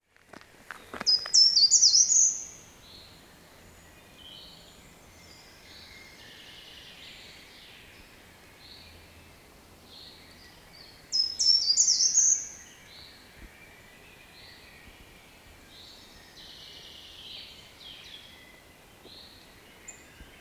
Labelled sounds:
Short-toed Treecreeper (Certhia brachydactyla)
- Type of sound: song
- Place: Naturpark Stromberg-Heuchelberg, Baden-Württemberg, Germany
- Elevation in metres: 340
- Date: 2017-05-08 17:16